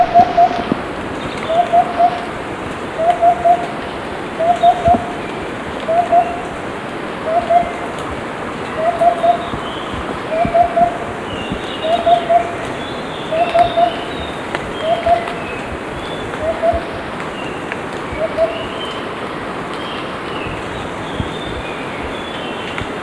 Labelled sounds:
Brown-throated Barbet (Psilopogon corvinus)
- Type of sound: song
- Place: Gunung Gede National Park, Java, Indonesia
- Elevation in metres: 1650
- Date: 1996-04-06